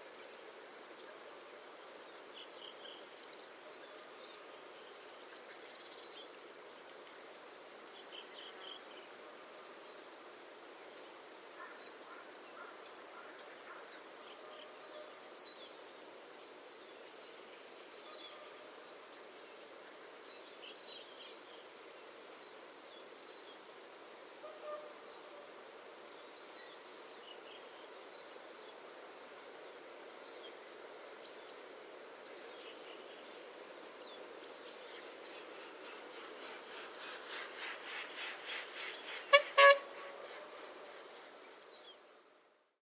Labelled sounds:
Dunnock (Prunella modularis)